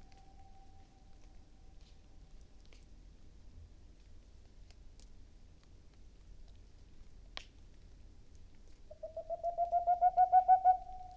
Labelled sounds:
Boreal Owl (Aegolius funereus)
- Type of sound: song